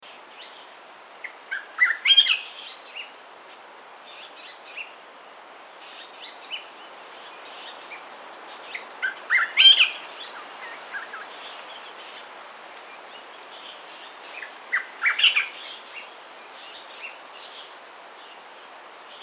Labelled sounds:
Black-browed Greenbul (Arizelocichla fusciceps)
- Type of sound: song
- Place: Malawi, Nyika NP, Acacia stand, Northern Region
- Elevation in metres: 1900
- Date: 2015-11-30 09:49